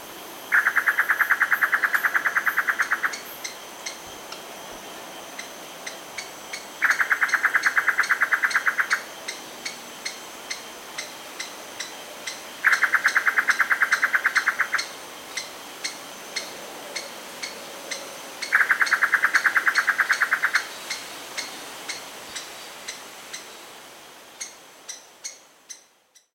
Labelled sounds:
Northern Slaty Antshrike (Thamnophilus punctatus)
- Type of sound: alarm call